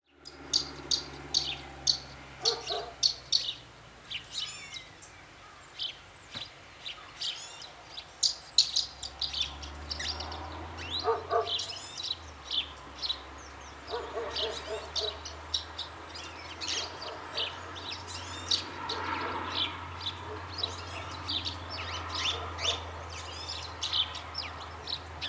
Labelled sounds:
Eurasian Crag Martin (Ptyonoprogne rupestris)
- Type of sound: flight call
- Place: Cordes-sur-Ciel, Tarn, Occitanie, France
- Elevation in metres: 280
- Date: 2022-02-18 14:05
- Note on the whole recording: High-pass filtered. fr2 + clippy stereo em272